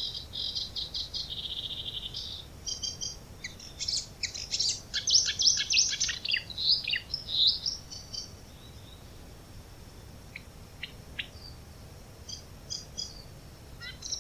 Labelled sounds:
Marsh Warbler (Acrocephalus palustris)
- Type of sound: song